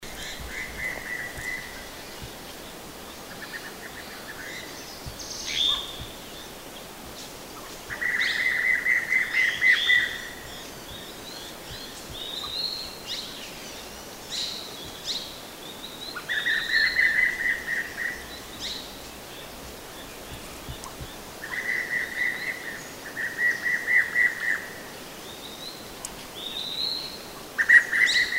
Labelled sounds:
Striated Laughingthrush (Grammatoptila striata)
- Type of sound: call
- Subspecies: striata
- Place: Sattal, Uttarakhand, India
- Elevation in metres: 1300
- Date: 2011-03-01
- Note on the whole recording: Several birds moving across a slope from bush to bush